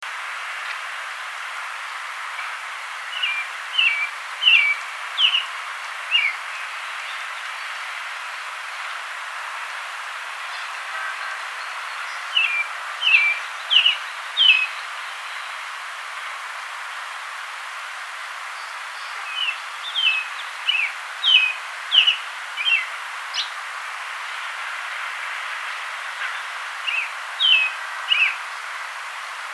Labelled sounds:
American Robin (Turdus migratorius)
- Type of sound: song
- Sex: male
- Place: Willamette Bluff, North Portland, Multnomah County, Oregon, United States
- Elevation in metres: 50
- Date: 2019-05-03 14:49
- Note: Amplified. High pass filter